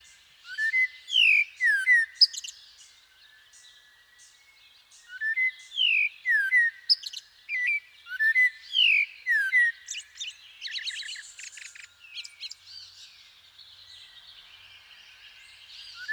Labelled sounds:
Clay-colored Thrush (Turdus grayi)
- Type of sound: imitation, song
- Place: MEX, Oax, oaxaca Jardin Botanico, Mexico
- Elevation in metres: 1600
- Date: 2021-05-30 08:00